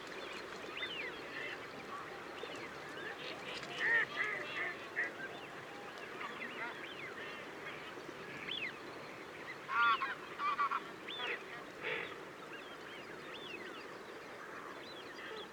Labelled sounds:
Bar-headed Goose (Anser indicus)